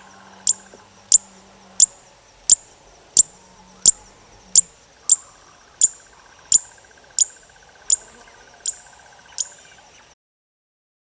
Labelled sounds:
Zitting Cisticola (Cisticola juncidis)
- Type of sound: flight call